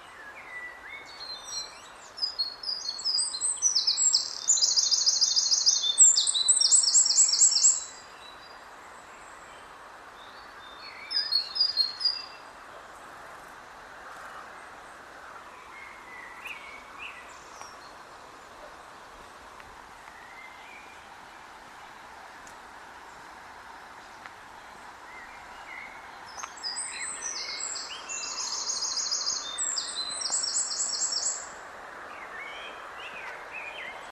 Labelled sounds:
Eurasian Wren (Troglodytes troglodytes)
- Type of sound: song